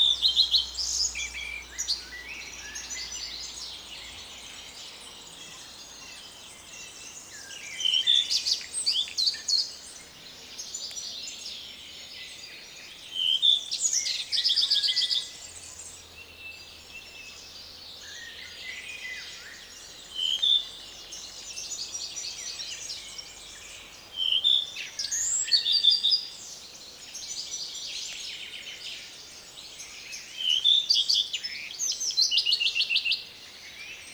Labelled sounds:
Common Redstart (Phoenicurus phoenicurus)
- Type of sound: song